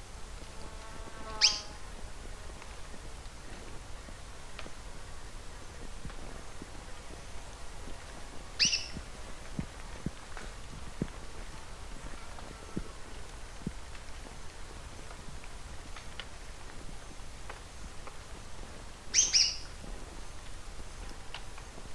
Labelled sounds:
Merida Tapaculo (Scytalopus meridanus)
- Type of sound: call